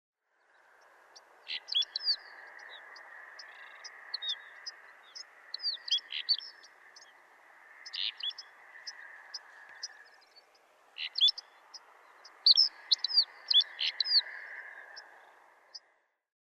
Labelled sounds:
White-rumped Snowfinch (Onychostruthus taczanowskii)